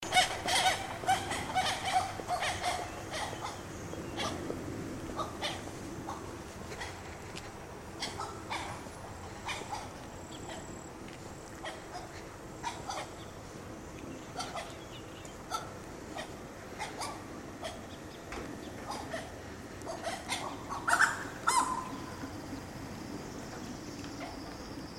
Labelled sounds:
Eastern Plantain-eater (Crinifer zonurus)
- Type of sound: call
- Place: Lake Victoria Serena Resort, Kyadondo, Mpigi, Central Region, Uganda
- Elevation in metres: 1200
- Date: 2012-12-17 18:00
- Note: Very common in hotel garden and along the shore of Lake Victoria